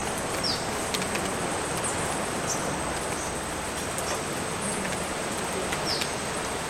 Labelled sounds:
Variable Seedeater (Sporophila corvina)
- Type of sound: call
- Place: La Chocoana, Guachalito, Nuquí, Chocó, Colombia
- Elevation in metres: 10
- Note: In garden